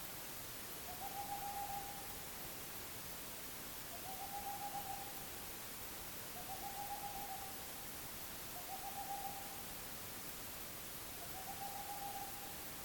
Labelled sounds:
Boreal Owl (Aegolius funereus)
- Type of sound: song